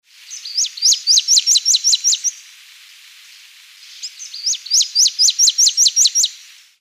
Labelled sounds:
Chaco Sparrow (Rhynchospiza strigiceps)
- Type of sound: song
- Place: La Cumbre, El Pungo, Cordoba, Argentina